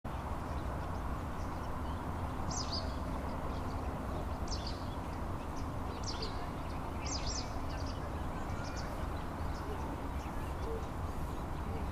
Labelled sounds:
White Wagtail (Motacilla alba)
- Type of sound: flight call
- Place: parque del alamillo, sevilla, andalucía, Spain
- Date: 2014-11-18
- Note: Near the night. An urban park with natural vegetation and two lakes. Cerca de la noche. Un gran parque periurbano con vegetación autóptona y dos estanques, uno mayor y otro más pequeño